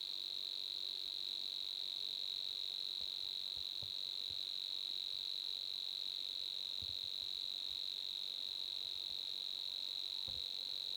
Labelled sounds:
Savi's Warbler (Locustella luscinioides)
- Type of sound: song